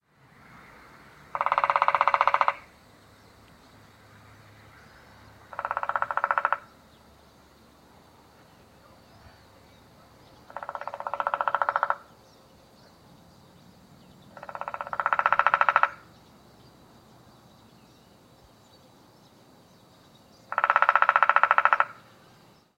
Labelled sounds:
Downy Woodpecker (Dryobates pubescens)
- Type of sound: Drumming
- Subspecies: leucurus
- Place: Logan, Cache County, Utah, United States
- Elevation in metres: 1400
- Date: 2010-06-20 19:52